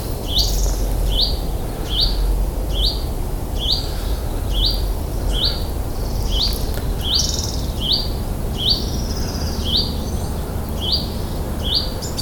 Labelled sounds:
Hutton's Vireo (Vireo huttoni)
- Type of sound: call
- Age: adult
- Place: Sierra Nevada (near Auburn), Placer County, California, United States
- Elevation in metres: 500
- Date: 2021-04-16 08:30
- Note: Heard near the trail in steeply sloping oak/pine forest. Exact location could not be determined. The recording amplitude was increased